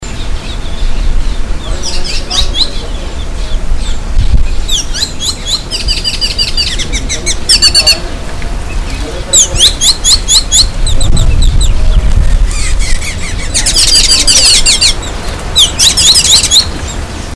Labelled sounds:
Carib Grackle (Quiscalus lugubris)
- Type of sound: song
- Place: Cabo de la Vela (Guajira), Colombia
- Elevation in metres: 50
- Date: 2005-07-26 08:00